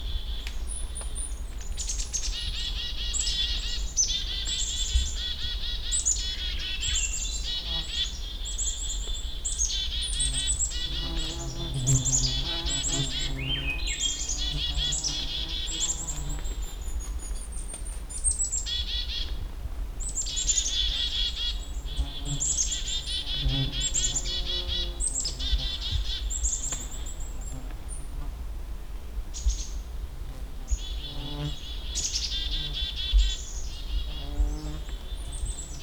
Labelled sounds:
Black-capped Chickadee (Poecile atricapillus)
- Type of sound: alarm call
- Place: Mollidgewock Road, Errol, Coos County, New Hampshire, United States
- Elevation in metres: 400
- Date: 2020-06-28 11:00